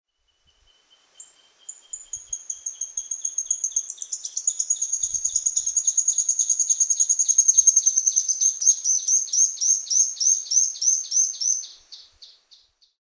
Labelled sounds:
Olive Spinetail (Cranioleuca obsoleta)
- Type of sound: song
- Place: Bom Jardim da Serra, Bom Jardim da Serra, Santa Catarina, Brazil
- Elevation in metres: 1400
- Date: 2014-11-18 10:30